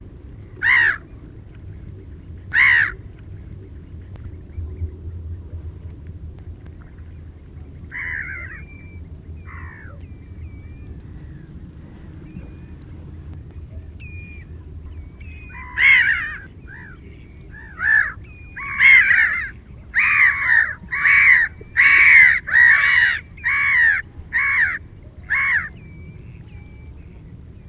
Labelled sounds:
Black-headed Gull (Chroicocephalus ridibundus)
- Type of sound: call
- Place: Orbetello lagoon, Orbetello, Italy
- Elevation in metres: 0
- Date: 2010-03-15 17:30